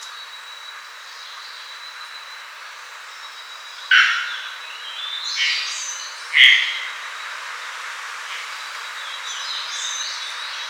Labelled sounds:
Ruddy Woodcreeper (Dendrocincla homochroa)
- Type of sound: song